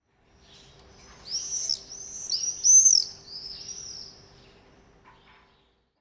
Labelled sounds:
Common Swift (Apus apus)
- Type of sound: call
- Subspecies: apus
- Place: Marseille, Bouches-du-Rhône, Provence-Alpes-Côte d'Azur, France
- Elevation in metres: 40
- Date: 2016-05-16 08:30